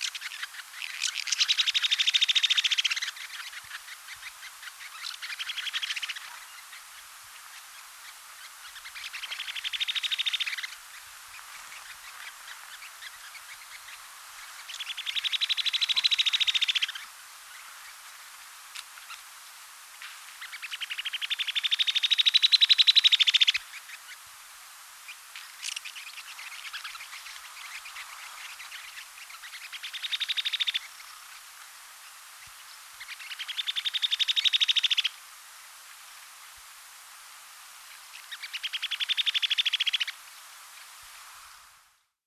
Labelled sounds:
Canyon Canastero (Asthenes pudibunda)
- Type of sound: call